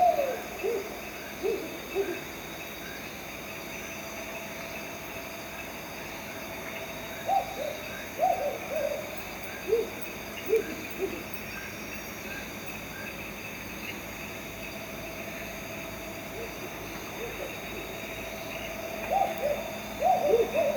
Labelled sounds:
African Wood Owl (Strix woodfordii)